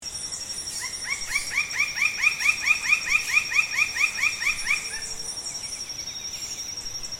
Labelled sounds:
Lineated Woodpecker (Dryocopus lineatus)
- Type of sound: song
- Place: Guaduas, Cundinamarca, Colombia
- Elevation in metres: 1400
- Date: 2017-02-12 07:30
- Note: Another song of the same male as XC405082, but after 1 minute and 40 seconds with respect to the fifth cut (XC405086)